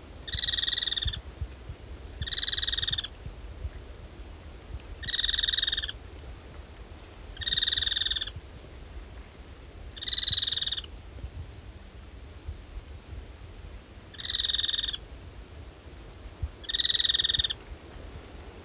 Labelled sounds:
Loja Tapaculo (Scytalopus androstictus)
- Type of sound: call